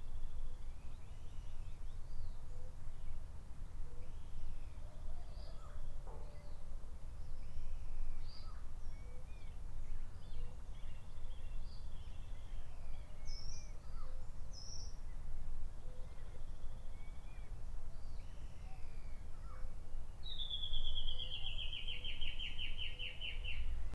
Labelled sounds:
White-bellied Antbird (Myrmeciza longipes)
- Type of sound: song